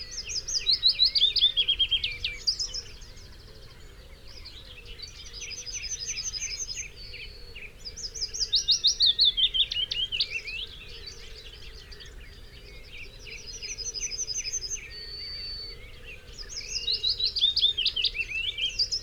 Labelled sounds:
Willow Warbler (Phylloscopus trochilus)
- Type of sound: song